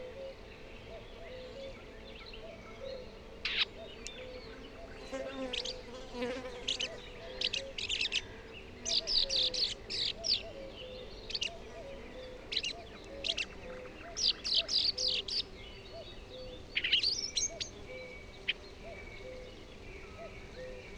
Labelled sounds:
Red-backed Shrike (Lanius collurio)
- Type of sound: song